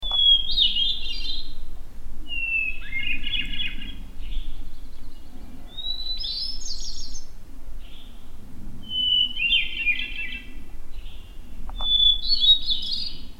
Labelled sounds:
Hermit Thrush (Catharus guttatus)
- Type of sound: song
- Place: Stoner Mesa, San Juan NF, Dolores County, Colorado, United States
- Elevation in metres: 3100
- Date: 2014-06-28 20:45
- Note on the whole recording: Natural song from bird singing from dense stand of spruce/fir